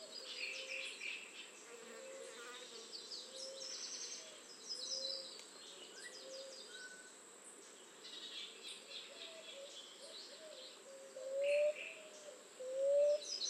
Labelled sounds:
Common Ground Dove (Columbina passerina)
- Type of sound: song